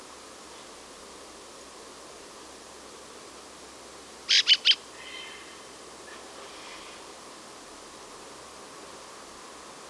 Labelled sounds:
Ring Ouzel (Turdus torquatus)
- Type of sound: nocturnal flight call
- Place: Premià de Mar, Spain
- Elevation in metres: 0
- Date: 2021-10-16 03:30